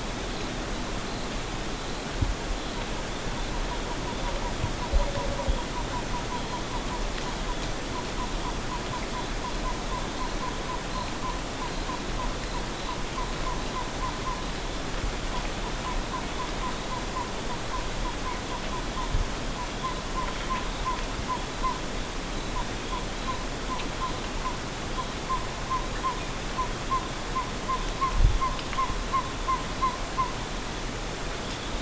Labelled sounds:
Northern Saw-whet Owl (Aegolius acadicus)
- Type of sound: call